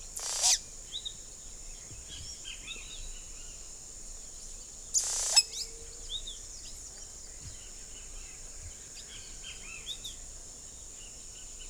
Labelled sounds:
Yellow-rumped Cacique (Cacicus cela)